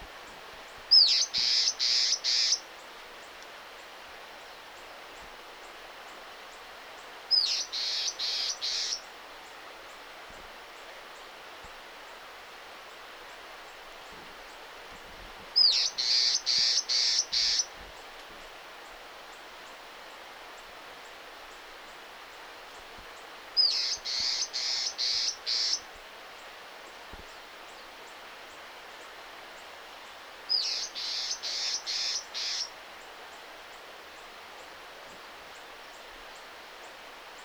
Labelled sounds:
Rufous-tailed Antbird (Drymophila genei)
- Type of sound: song